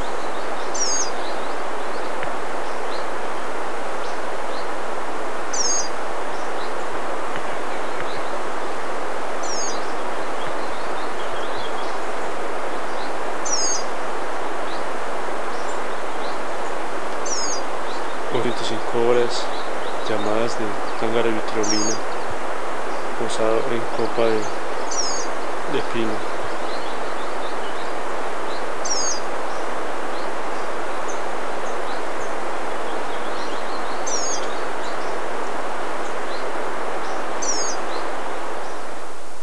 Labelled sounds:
Scrub Tanager (Stilpnia vitriolina)
- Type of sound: call, song
- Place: Parque Regional Barbas-Bremen, Filandia, Quindio. Sector Barbas, Colombia
- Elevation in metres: 1800
- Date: 2008-01-18 11:00
- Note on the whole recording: OHM022B 0129